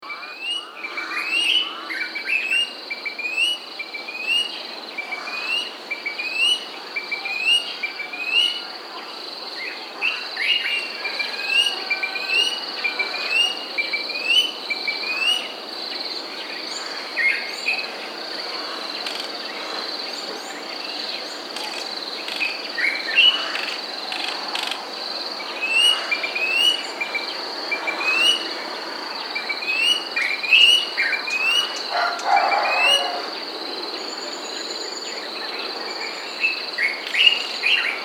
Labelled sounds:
White-browed Robin-Chat (Cossypha heuglini)
- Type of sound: song
- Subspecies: heuglini
- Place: Lilongwe, Central Region, Area 3, Malawi
- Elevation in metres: 1100
- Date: 2015-11-25 05:05
- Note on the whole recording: Same bird as XC297939 [presumably a male]